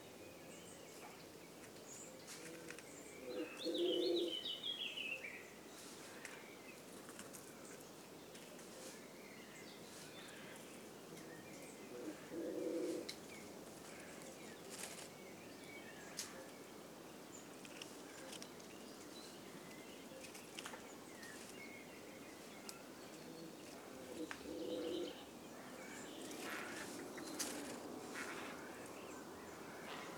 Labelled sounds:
Common Wood Pigeon (Columba palumbus)
- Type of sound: song